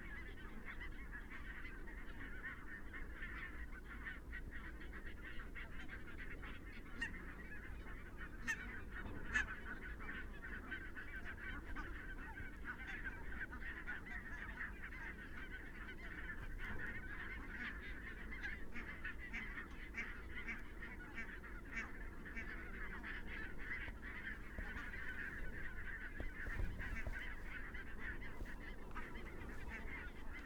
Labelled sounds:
Barnacle Goose (Branta leucopsis)